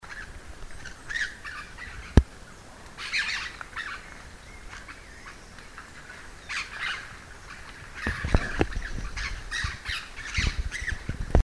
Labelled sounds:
Flame-winged Parakeet (Pyrrhura calliptera)
- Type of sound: call
- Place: Vereda Hormigas, Zetaquira, Boyacá, Colombia
- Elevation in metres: 1700
- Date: 2015-11-18 13:00